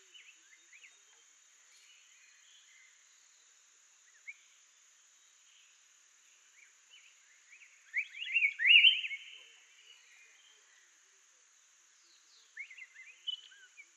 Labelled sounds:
Yellow Grosbeak (Pheucticus chrysopeplus)
- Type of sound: song